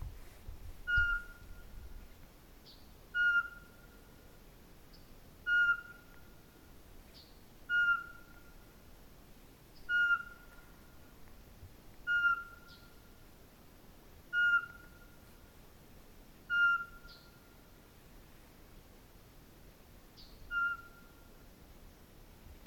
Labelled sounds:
Eurasian Pygmy Owl (Glaucidium passerinum)